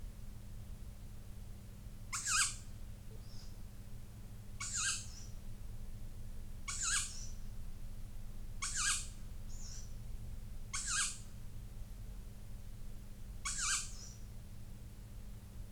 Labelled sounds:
Tawny Owl (Strix aluco)
- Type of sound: call
- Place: Ryedale District (near Helperthorpe), North Yorkshire, England, United Kingdom
- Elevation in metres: 80
- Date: 2012-07-19 22:58